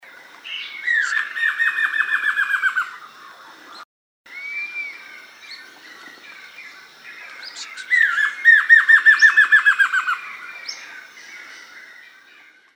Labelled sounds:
Buff-throated Woodcreeper (Xiphorhynchus guttatus)
- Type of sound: call
- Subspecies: guttatoides
- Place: Reserva Extrativista Alto Juruá. Pedra Pintada, Brazil
- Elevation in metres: 230
- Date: 1999-09-18 06:55